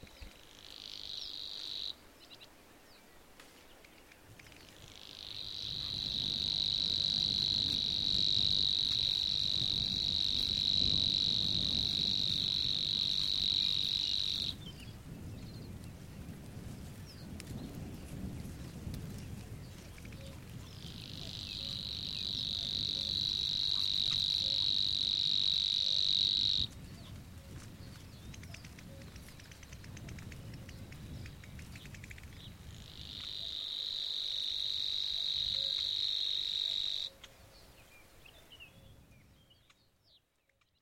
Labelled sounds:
Savi's Warbler (Locustella luscinioides)
- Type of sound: song
- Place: Zajky, Poland
- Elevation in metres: 100
- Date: 2019-05-05 19:30